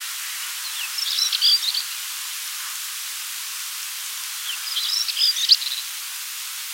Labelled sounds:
European Stonechat (Saxicola rubicola)
- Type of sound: song
- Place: Garmisch-Partenkirchen (near Eschenlohe), Oberbayern, Bayern, Germany
- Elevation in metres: 650
- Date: 2016-03-28 12:00
- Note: I saw European stonechat (Saxicola rubicola) there. The same situation as XC309979, but sounds diffrent I think